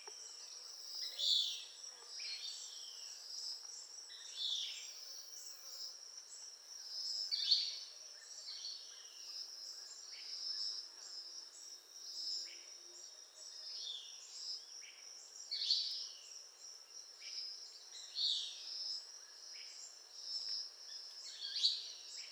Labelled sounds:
Thick-billed Kingbird (Tyrannus crassirostris)
- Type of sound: call